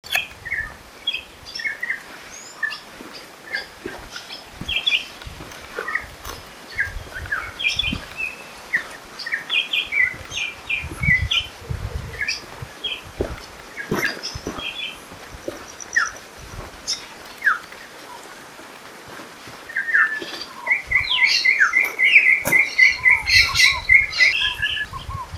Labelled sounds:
Campo Troupial (Icterus jamacaii)
- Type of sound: song
- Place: Estreito, Maranhão Fazenda Posse, Brazil
- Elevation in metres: 300
- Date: 2018-07-13 10:59